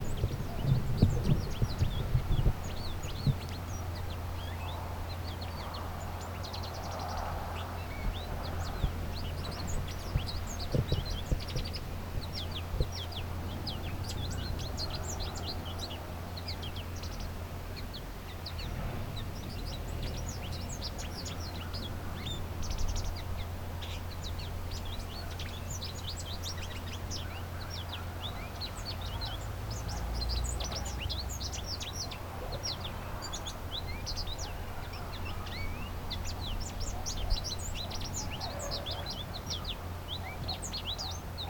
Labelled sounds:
American Goldfinch (Spinus tristis)
- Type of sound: call, song
- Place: Cut Bank, Glacier County, Montana, United States
- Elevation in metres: 1100
- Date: 2016-05-20 14:05
- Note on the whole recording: Recording Amplified